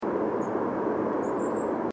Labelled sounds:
Common Firecrest (Regulus ignicapilla)
- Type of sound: call
- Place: Thurrock (near Chafford Hundred), Essex, England, United Kingdom
- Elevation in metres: 30
- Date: 2017-08-31 05:00
- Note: picked up after a night of nocturnal recording